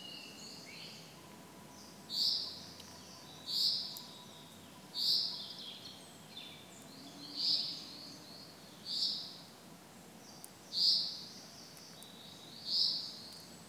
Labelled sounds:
Common Chaffinch (Fringilla coelebs)
- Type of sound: call